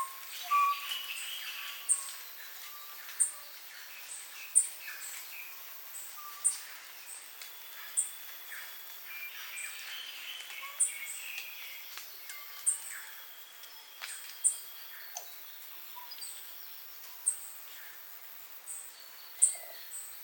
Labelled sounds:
Tui (Prosthemadera novaeseelandiae)